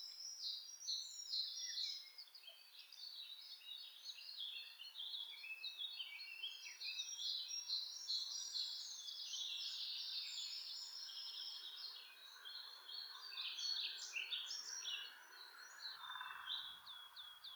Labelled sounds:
European Pied Flycatcher (Ficedula hypoleuca)
- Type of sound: song